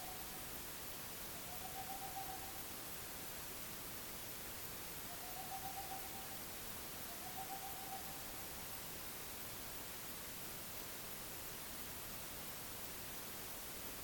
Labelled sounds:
Boreal Owl (Aegolius funereus)